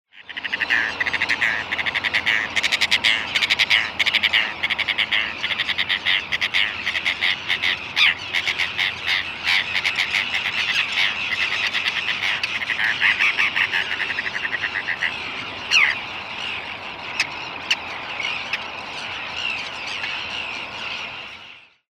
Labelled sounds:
Forster's Tern (Sterna forsteri)
- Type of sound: call
- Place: Bolsa Chica Ecological Preserve, Huntington Beach, Orange County, California, United States
- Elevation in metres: 0
- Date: 2015-04-09 09:35
- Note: adult on top of post hoping to be fed, it often calls when other Forster's Terns fly near, the last few calls I think were from passing Forster's Tern near tern colonies and many calling Elegant Terns and Forster's Terns in background same as bird in recordings XC302649 and XC302650